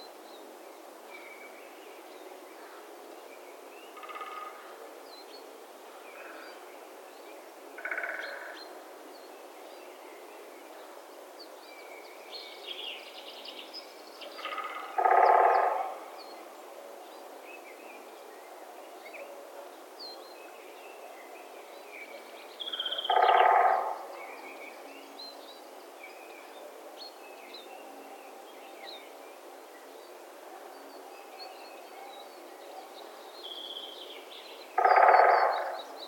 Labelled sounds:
Great Spotted Woodpecker (Dendrocopos major)